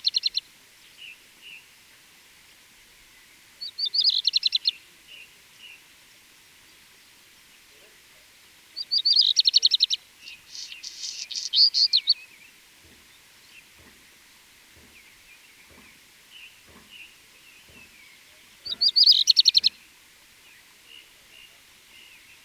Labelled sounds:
Black Redstart (Phoenicurus ochruros)